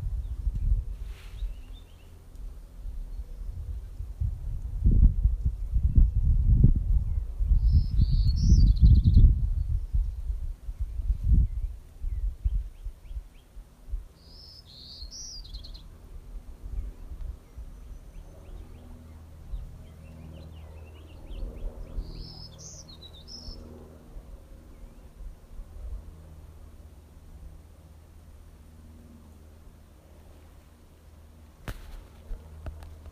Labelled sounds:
Golden-cheeked Warbler (Setophaga chrysoparia)
- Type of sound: song